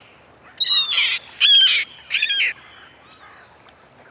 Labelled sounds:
Black-headed Gull (Chroicocephalus ridibundus)
- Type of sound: flight call
- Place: Capheaton, Northumberland, England, United Kingdom
- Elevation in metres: 190
- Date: 1994-10-09 08:00
- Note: aggression call chasing con-specific in flight